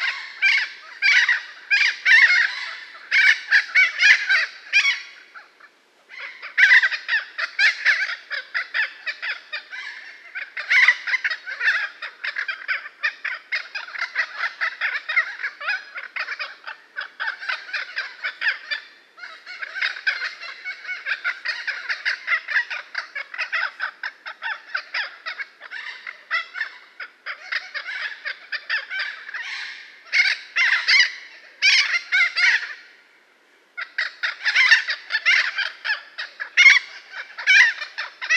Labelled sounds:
Thick-billed Parrot (Rhynchopsitta pachyrhyncha)
- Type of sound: call